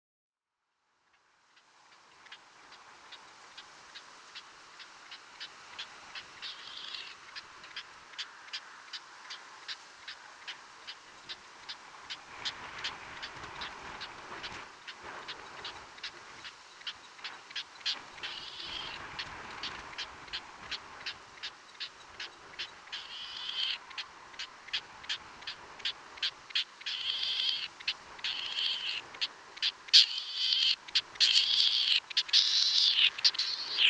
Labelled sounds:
Latham's Snipe (Gallinago hardwickii)
- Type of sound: song
- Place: Kiritappu area, Hokkaido, Japan
- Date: 2015-06-02 15:00
- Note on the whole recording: Display flight. Wind